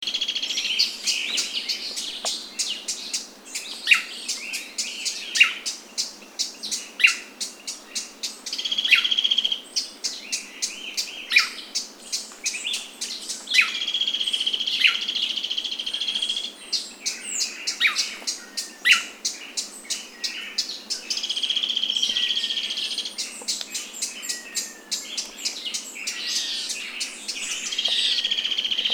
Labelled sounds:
Trilling Gnatwren (Ramphocaenus melanurus)
- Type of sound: call
- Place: São Miguel Arcanjo, São Paulo, Brazil
- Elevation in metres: 800
- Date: 2015-10-23 07:00
- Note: FCF01561 - Fonoteca Casa da Floresta